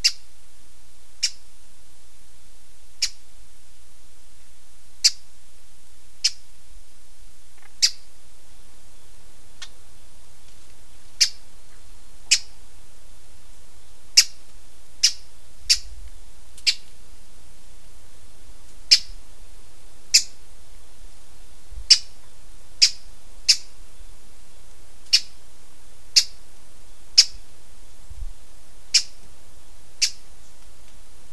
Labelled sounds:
Slaty Spinetail (Synallaxis brachyura)
- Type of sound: alarm call